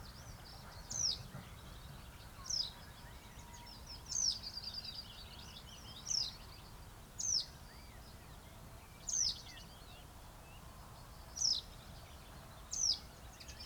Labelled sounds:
Western Yellow Wagtail (Motacilla flava)